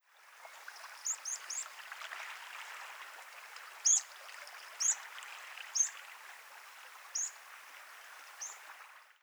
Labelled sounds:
European Rock Pipit (Anthus petrosus)
- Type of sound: flight call
- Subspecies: littoralis
- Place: Spithami / Spithamn, Lääne-Nigula Parish, Lääne maakond, Estonia
- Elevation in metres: 0
- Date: 2020-04-22 07:30